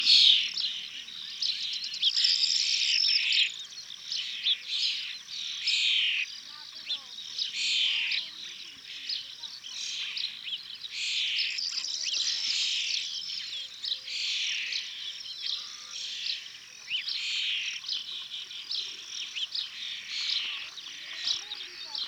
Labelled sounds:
Spotless Starling (Sturnus unicolor)
- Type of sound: alarm call, call, flight call, various calls
- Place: Hoya de Huesca/Plana de Uesca (near Montmesa), Huesca, Aragón, Spain
- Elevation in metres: 420
- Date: 2022-05-22 19:00